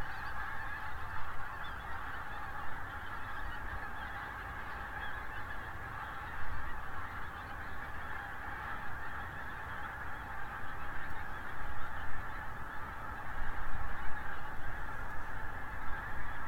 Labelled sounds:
Pink-footed Goose (Anser brachyrhynchus)
- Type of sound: flight call